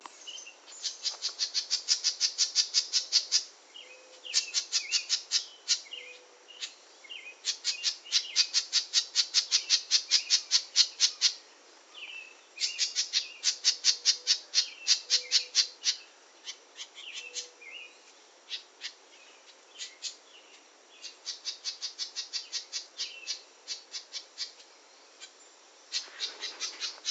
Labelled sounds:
White-eyed Vireo (Vireo griseus)
- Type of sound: alarm call
- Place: Andersonville, Anderson County, Tennessee, United States
- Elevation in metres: 280
- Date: 2016-06-18 12:30
- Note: Scolding